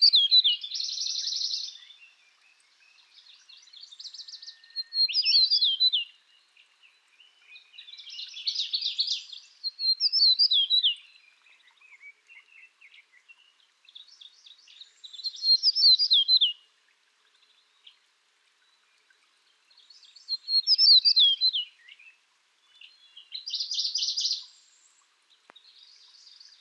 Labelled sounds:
Grey Bush Chat (Saxicola ferreus)